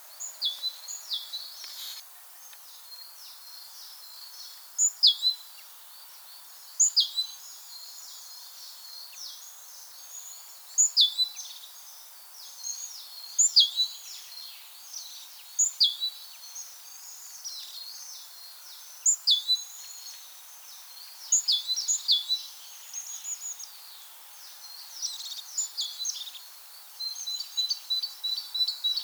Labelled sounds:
Great Tit (Parus major)